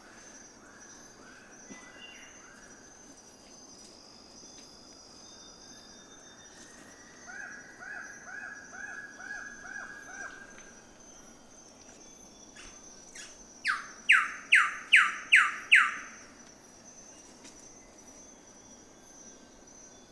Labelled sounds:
Wilson's Bird-of-paradise (Diphyllodes respublica)
- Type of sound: song